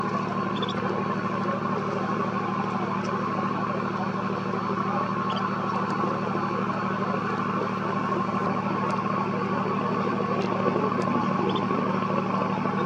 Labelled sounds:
Snow Bunting (Plectrophenax nivalis)
- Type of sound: call
- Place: Sada, A Coruña, Galicia, Spain
- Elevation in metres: 0
- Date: 2021-12-31 14:00